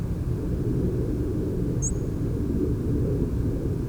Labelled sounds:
White-crowned Sparrow (Zonotrichia leucophrys)
- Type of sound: nocturnal flight call
- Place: Township Of Cavan Monaghan (near Millbrook), Peterborough County, Ontario, Canada
- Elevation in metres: 260
- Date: 2022-10-22 21:30
- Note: Millbrook NFC Station, 90 ms, 6.2 - 9 kHz